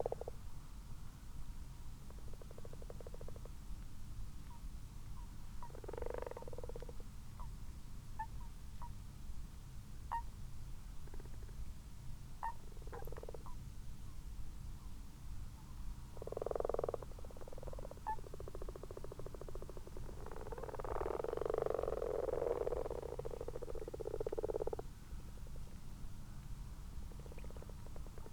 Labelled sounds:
Common Frog (Rana temporaria)
- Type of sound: advertisement call